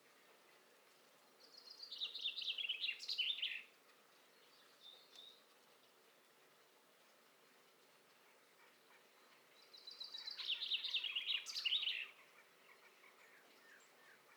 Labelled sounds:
Common Chaffinch (Fringilla coelebs)
- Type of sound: song
- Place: Underhill Farm, Peak National Park, Staffordshire, England, United Kingdom
- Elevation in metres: 340
- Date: 2018-03-21 10:30
- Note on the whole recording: singing high from beech copse - XY RECORDING